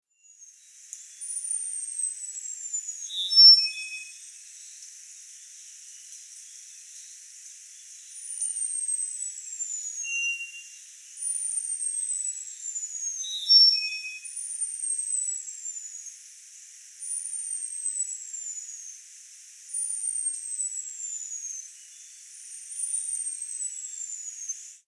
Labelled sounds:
Volcano Hummingbird (Selasphorus flammula)
- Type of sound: song
- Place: Providencia road, Cerro de la Muerte, San José, Costa Rica
- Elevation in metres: 2700
- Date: 2010-03-18 16:30
- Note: (Background: Black-billed Nightingale Thrush)